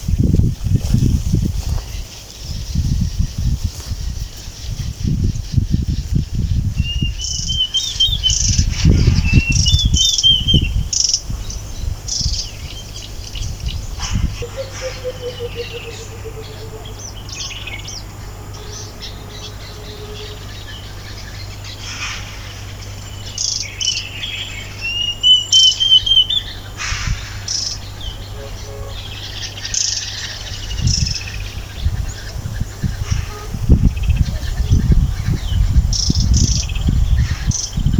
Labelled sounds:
Diederik Cuckoo (Chrysococcyx caprius)
- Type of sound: call, song
- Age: adult
- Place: University Campus, Maiduguri, Borno, Nigeria
- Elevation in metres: 340
- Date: 2020-09-26 11:00